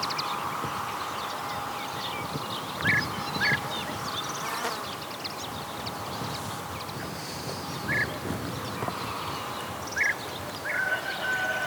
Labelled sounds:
European Bee-eater (Merops apiaster)
- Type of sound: flight call
- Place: Cabanas de Tavira (near Cabanas), Tavira, Faro, Portugal
- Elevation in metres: 0
- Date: 2019-05-25 09:20